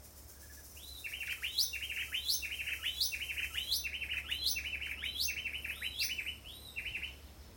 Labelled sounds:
Bay Wren (Cantorchilus nigricapillus)
- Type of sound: duet
- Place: El Valle, Antón, Antón, Coclé Province, Panama
- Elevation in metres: 850
- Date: 2021-03-20 08:00